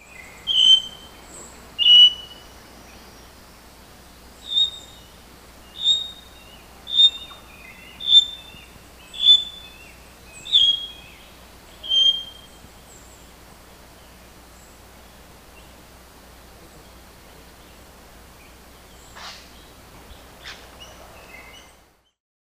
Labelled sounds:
Papuan King Parrot (Alisterus chloropterus)
- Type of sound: song